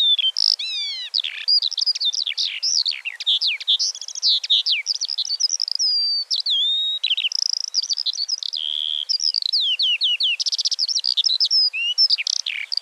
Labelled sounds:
Eurasian Skylark (Alauda arvensis)
- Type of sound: song